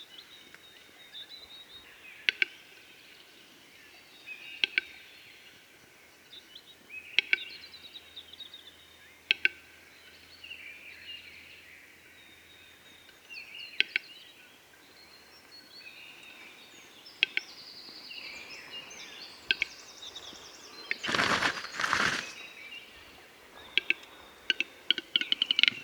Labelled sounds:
Western Capercaillie (Tetrao urogallus)
- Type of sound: song